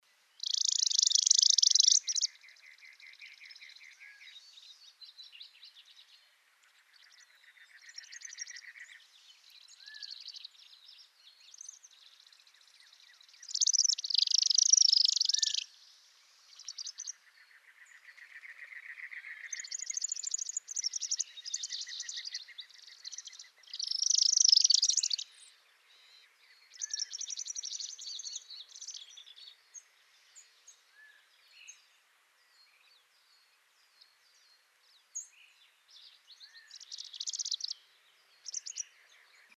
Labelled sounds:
Chipping Sparrow (Spizella passerina)
- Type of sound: song
- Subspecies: arizonae
- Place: Portal, Arizona, United States
- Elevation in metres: 1400
- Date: 2015-04-27 07:44
- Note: songs from wintering birds